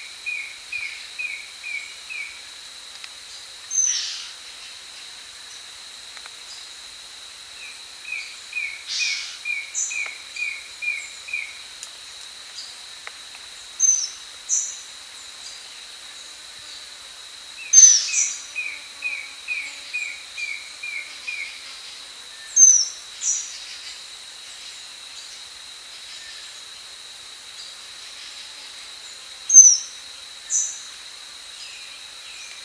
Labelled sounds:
Narrow-billed Antwren (Formicivora iheringi)
- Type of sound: song